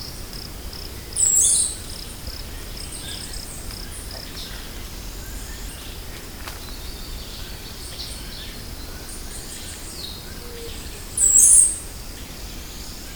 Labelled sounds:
Uniform Finch (Haplospiza unicolor)
- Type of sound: song
- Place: Estrada dos Imigrantes, Nova Veneza, Santa Catarina, Brazil
- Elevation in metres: 160
- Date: 2014-10-15 08:30